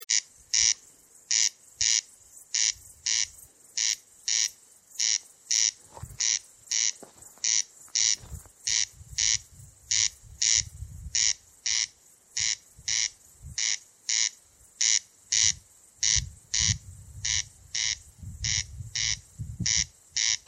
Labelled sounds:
Corn Crake (Crex crex)
- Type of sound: song
- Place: Trento, Provincia di Trento, Trentino-Alto Adige, Italy
- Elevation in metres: 850
- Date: 2012-07-04 01:00